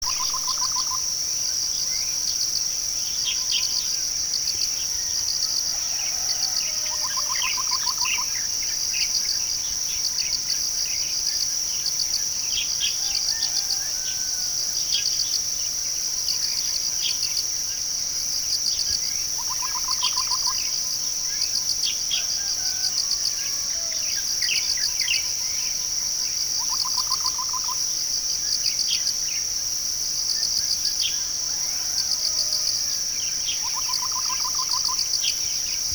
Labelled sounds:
Taiwan Scimitar Babbler (Pomatorhinus musicus)
- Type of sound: song
- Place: Alibang, Yangmingshan National Park, New Taipei City, Taiwan
- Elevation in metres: 280
- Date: 2011-10-10 07:05
- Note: Chicken (Gallus gallus domestica)